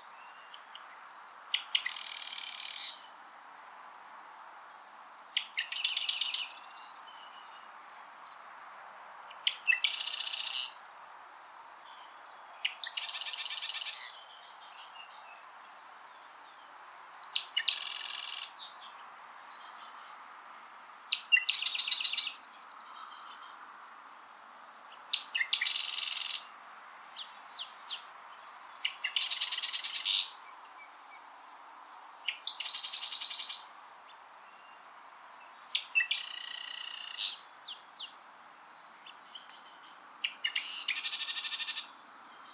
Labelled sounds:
Marsh Wren (Cistothorus palustris)
- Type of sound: song